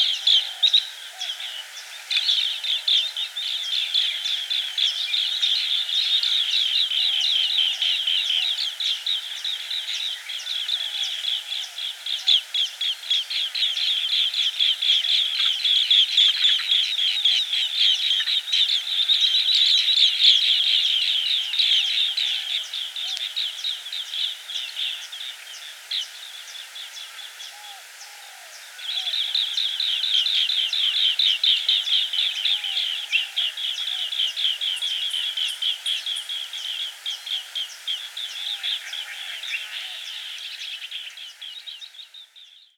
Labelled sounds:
Asian Green Bee-eater (Merops orientalis)
- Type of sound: flight call